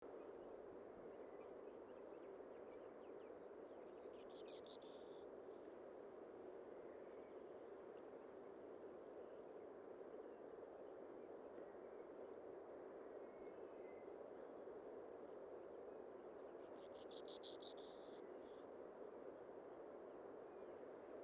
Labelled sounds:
Yellowhammer (Emberiza citrinella)
- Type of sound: song
- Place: Lake Pearson, Selwyn District, Canterbury, New Zealand
- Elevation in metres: 650
- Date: 2013-10-16 07:00